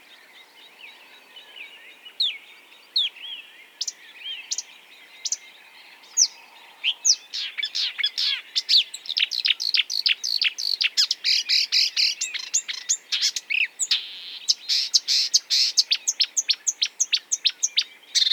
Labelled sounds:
Marsh Warbler (Acrocephalus palustris)
- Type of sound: song